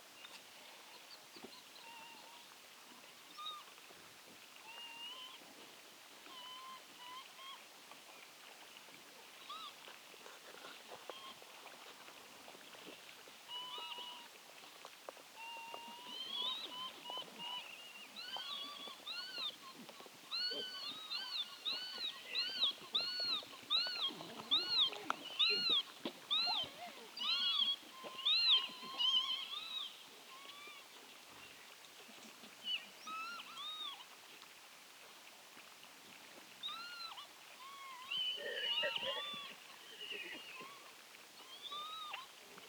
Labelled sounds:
Northern Lapwing (Vanellus vanellus)
- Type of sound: nocturnal flight call